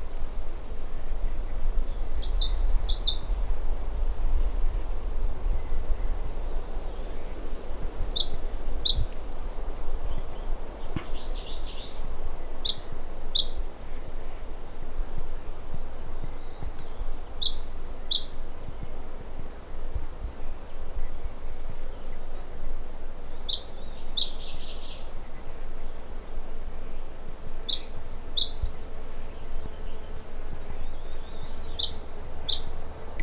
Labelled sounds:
Davison's Leaf Warbler (Phylloscopus intensior)
- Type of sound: song